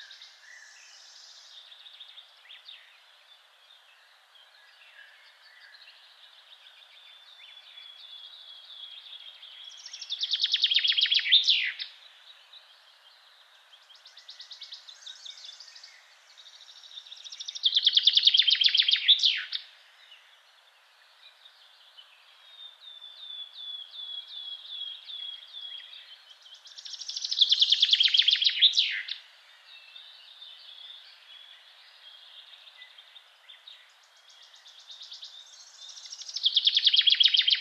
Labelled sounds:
Common Chaffinch (Fringilla coelebs)
- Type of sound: song